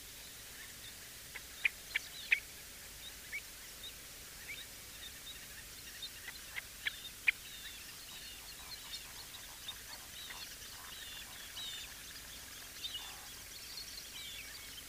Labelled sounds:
Pied Avocet (Recurvirostra avosetta)
- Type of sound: call